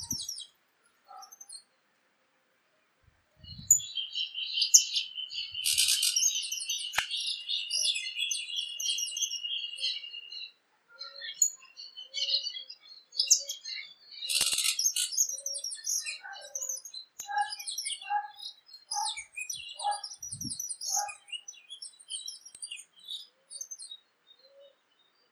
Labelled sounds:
Saffron Finch (Sicalis flaveola)
- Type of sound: song